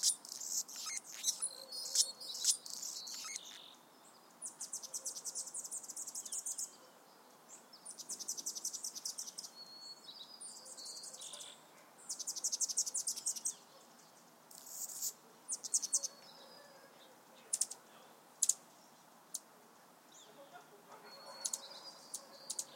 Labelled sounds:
Anna's Hummingbird (Calypte anna)